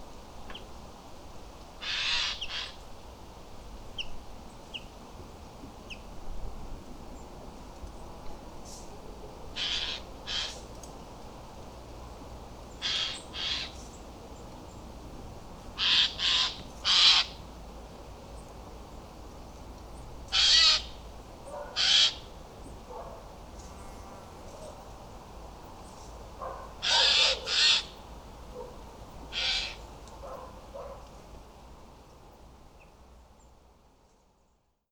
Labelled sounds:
Eurasian Jay (Garrulus glandarius)